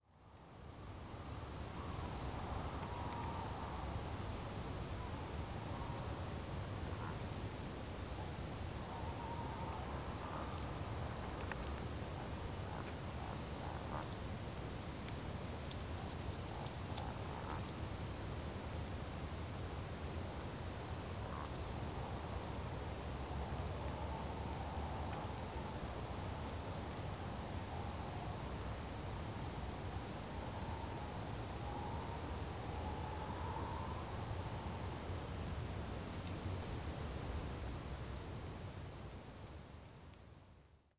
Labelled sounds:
Eurasian Woodcock (Scolopax rusticola)
- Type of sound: song
- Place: Naturpark Stromberg-Heuchelberg, Baden-Württemberg, Germany
- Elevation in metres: 300
- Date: 2021-05-09 21:35
- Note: Roding area of Eurasian Woodcock Scolopax rusticola in mixed forest. Recording starts with distant approach of singing / calling Woodcock(s). Extract of XC660997. Volume +10 dB. Equipment: Sony PCM-D100